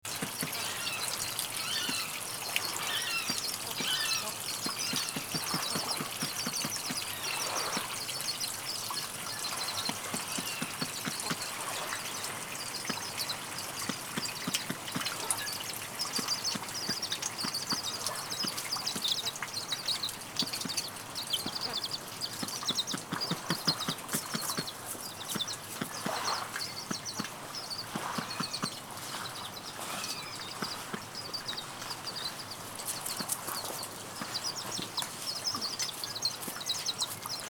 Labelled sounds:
Weka (Gallirallus australis)
- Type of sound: call
- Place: Ulva Island, New Zealand
- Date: 2004-12-18
- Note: Female with juvenils